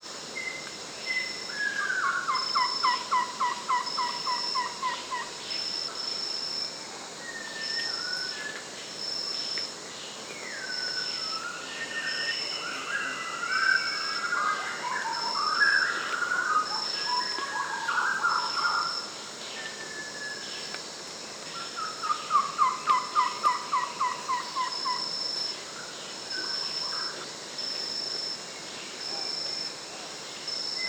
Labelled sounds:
Diard's Trogon (Harpactes diardii)
- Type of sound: song
- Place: Borneo Rainforest Lodge, Danum Valley, Sabah, Borneo, Malaysia
- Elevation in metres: 150
- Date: 2013-12-26 09:13